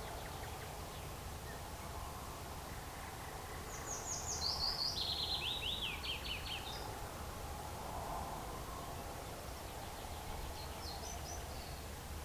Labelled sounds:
Willow Warbler (Phylloscopus trochilus)
- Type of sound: song